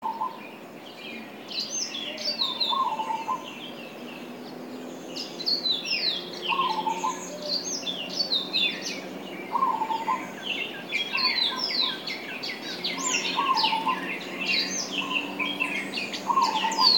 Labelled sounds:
Yellow-fronted Canary (Crithagra mozambica)
- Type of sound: call, song
- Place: Curepipe, Plaines Wilhems, Mauritius
- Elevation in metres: 600
- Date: 2014-12-16 08:00